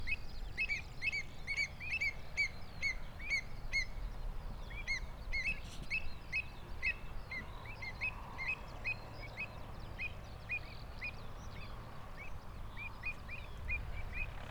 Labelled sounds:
Pied Avocet (Recurvirostra avosetta)
- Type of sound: alarm call
- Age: adult
- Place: Gmina Rydzyna (near Dąbcze), leszczyński, Wielkopolskie, Poland
- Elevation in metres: 90
- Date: 2020-06-19 05:15
- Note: Small water reservoir (40 ha) close to small city. 4 adults in flight with alarm calls during ringing procedure with 5 nestlings. Recorder ZoomH1N